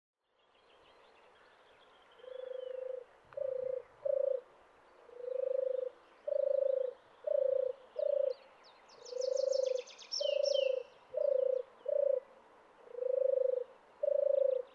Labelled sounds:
European Turtle Dove (Streptopelia turtur)
- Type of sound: song
- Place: Fagne de Malchamps, Liège, Wallonie, Belgium
- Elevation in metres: 550
- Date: 2021-05-12 09:00